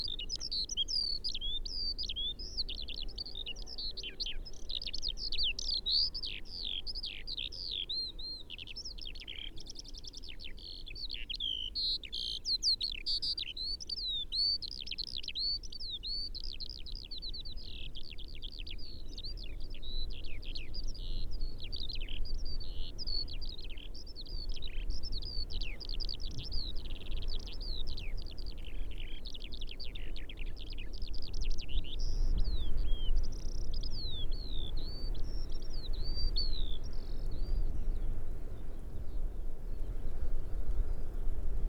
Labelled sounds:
Eurasian Skylark (Alauda arvensis)
- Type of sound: song
- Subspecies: arvensis
- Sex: male
- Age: adult
- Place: Ryedale District (near West Lutton), North Yorkshire, England, United Kingdom
- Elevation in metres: 120
- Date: 2020-03-21 07:21
- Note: Skylark song ... dpa 4060s in parabolic to MixPre3 ... not filtered ... background noise